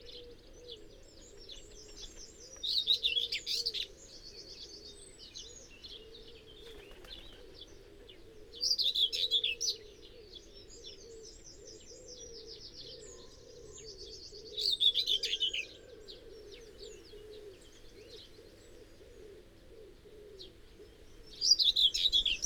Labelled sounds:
Common Whitethroat (Curruca communis)
- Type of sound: song
- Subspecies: communis
- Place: Ryedale District, (near Helperthorpe), North Yorkshire, England, United Kingdom
- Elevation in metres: 80
- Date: 2019-05-27 04:50